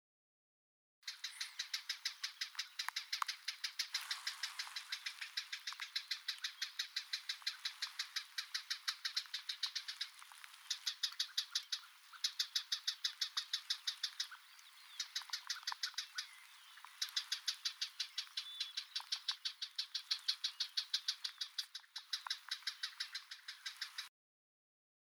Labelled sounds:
Barred Warbler (Curruca nisoria)
- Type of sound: alarm call, song
- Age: adult
- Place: Uckermark (near Zichow), Brandenburg, Germany
- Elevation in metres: 10
- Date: 2020-06-19 07:30
- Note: probably near the nest